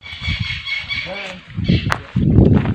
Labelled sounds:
Giant Kingfisher (Megaceryle maxima)
- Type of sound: flight call
- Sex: male
- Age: adult
- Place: TPC sugar plantations, Moshi Rural, Kilimanjaro Region, Tanzania
- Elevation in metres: 700
- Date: 2021-03-13 11:10